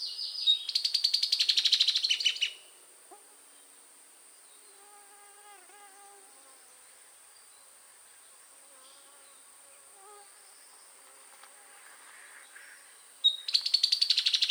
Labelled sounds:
Abert's Towhee (Melozone aberti)
- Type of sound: song